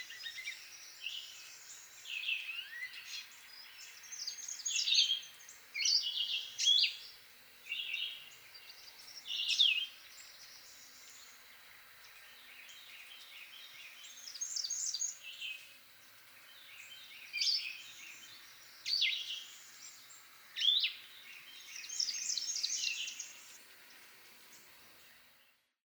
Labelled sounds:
Blue-headed Vireo (Vireo solitarius)